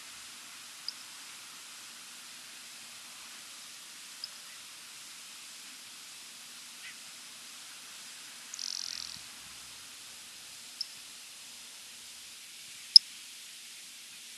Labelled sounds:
Sickle-winged Nightjar (Eleothreptus anomalus)